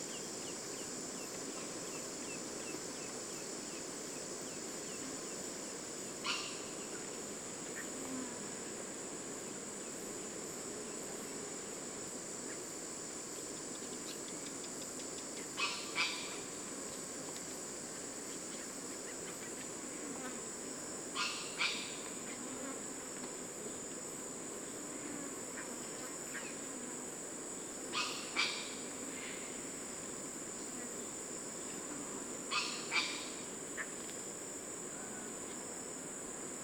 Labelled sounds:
Halmahera Paradise-crow (Lycocorax pyrrhopterus)
- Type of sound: call